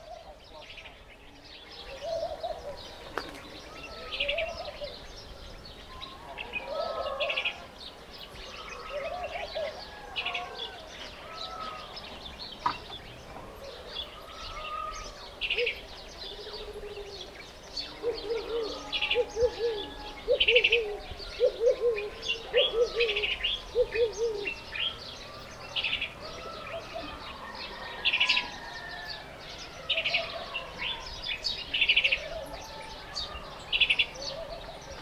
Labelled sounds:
Mourning Collared Dove (Streptopelia decipiens)
- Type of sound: call, song
- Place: Podor, Podor, Saint-Louis, Senegal
- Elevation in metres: 10
- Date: 2020-01-30 07:00